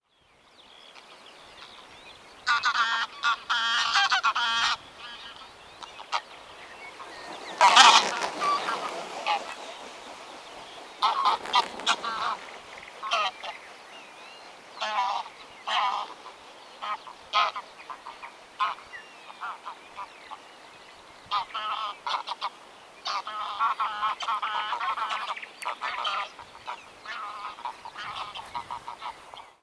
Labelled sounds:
Greylag Goose (Anser anser)
- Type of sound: flight call
- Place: Haeska, Haapsalu City, Lääne maakond, Estonia
- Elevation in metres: 10
- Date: 2021-05-18 11:00
- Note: A flock overhead. HPF